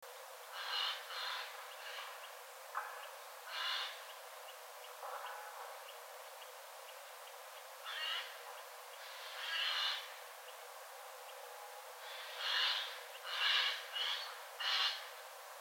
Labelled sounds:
Eurasian Jay (Garrulus glandarius)
- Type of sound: call
- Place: Bobingen / Schwettinger -in Bayern, Germany
- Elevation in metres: 516
- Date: 2018-09-05